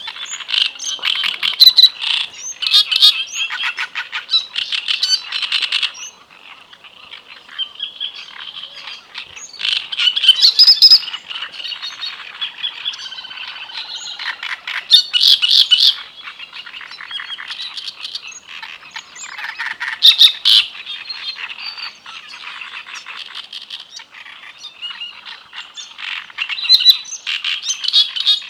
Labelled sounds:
Great Reed Warbler (Acrocephalus arundinaceus)
- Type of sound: song
- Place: Doñana National Park (near Almonte), Huelva, Andalucía, Spain
- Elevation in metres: 0
- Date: 2018-05-07 11:00